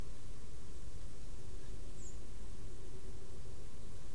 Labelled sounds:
Common Blackbird (Turdus merula)
- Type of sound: flight call, nocturnal flight call
- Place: Great Britain (near Hunmanby), North Yorkshire, England, United Kingdom
- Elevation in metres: 60
- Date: 2019-12-04 01:30